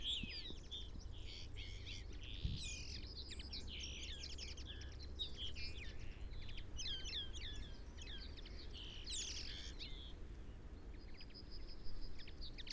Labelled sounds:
Common Linnet (Linaria cannabina)
- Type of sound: song
- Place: Ryedale District (near Weaverthorpe), North Yorkshire, England, United Kingdom
- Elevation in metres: 110
- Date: 2017-03-22 05:55